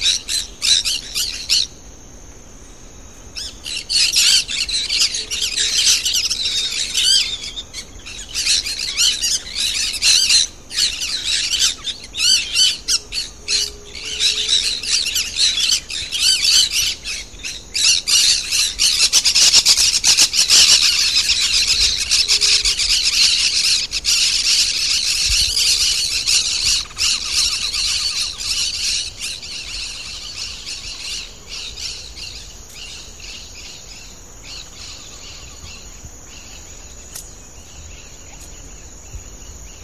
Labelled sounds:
Green-cheeked Parakeet (Pyrrhura molinae)